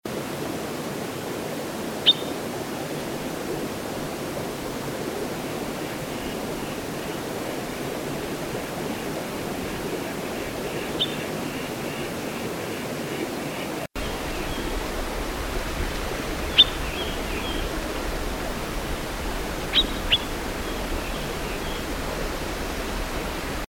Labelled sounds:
Ornate Tinamou (Nothoprocta ornata)
- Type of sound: song
- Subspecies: rostrata
- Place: La Rioja: near Tres Piedras, Serranías del Famatina, Argentina
- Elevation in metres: 3140
- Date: 2019-11-03 08:20